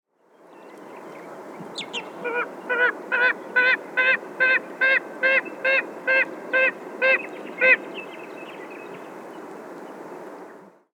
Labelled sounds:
Tasmanian Nativehen (Tribonyx mortierii)
- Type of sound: song
- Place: Cradle Mountain, Kentish Council, Tasmania, Australia
- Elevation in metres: 900
- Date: 2020-11-26 20:00